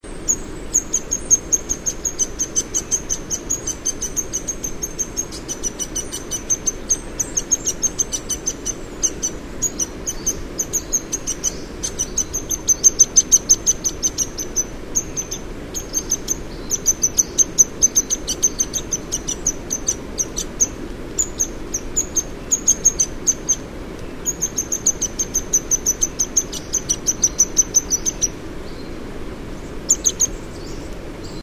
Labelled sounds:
Thorn-tailed Rayadito (Aphrastura spinicauda)
- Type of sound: alarm call
- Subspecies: spinicauda
- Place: Parque Alerce Andino, Chile
- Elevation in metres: 130
- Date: 2006-02-06